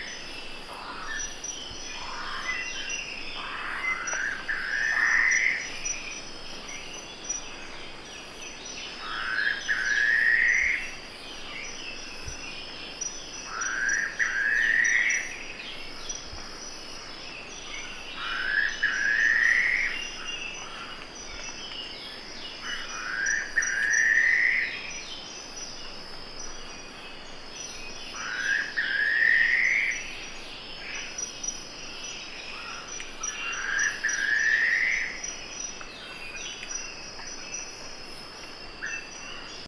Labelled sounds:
Black-faced Pitta (Pitta anerythra)
- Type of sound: song